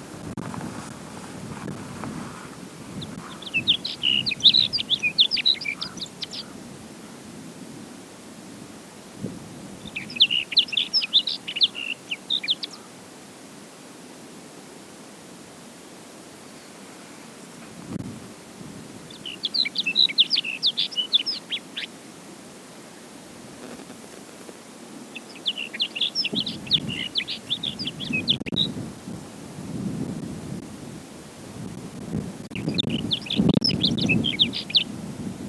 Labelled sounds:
Bell's Sparrow (Artemisiospiza belli)
- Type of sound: song